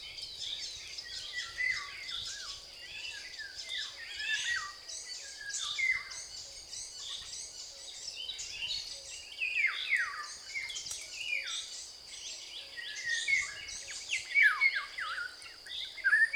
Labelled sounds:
Eurasian Golden Oriole (Oriolus oriolus)